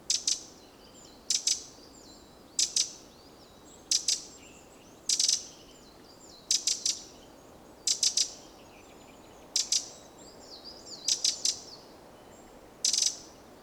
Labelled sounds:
Eurasian Wren (Troglodytes troglodytes)
- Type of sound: call